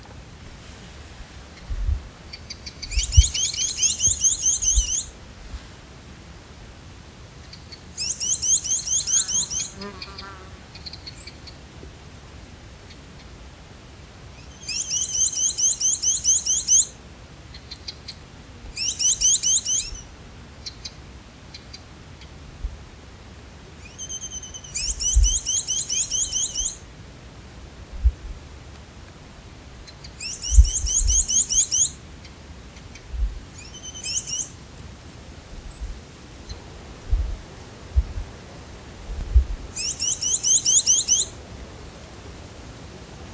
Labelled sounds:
Tinkling Cisticola (Cisticola rufilatus)
- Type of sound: call
- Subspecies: rufilatus
- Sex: female, male
- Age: adult
- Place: Thembisile Hani Local Municipality (near KwaMhlanga), Nkangala, Mpumalanga, South Africa
- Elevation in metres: 1400
- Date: 2020-06-13 11:45